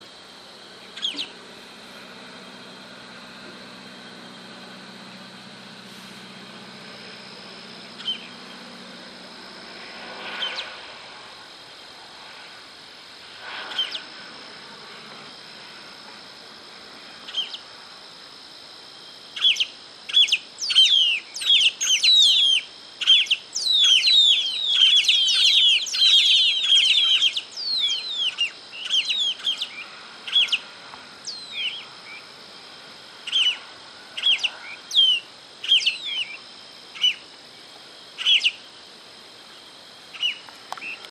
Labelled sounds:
Yellow-rumped Marshbird (Pseudoleistes guirahuro)
- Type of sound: song
- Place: Juiz de Fora, Minas Gerais, Brazil
- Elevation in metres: 800
- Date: 2012-07-20 16:30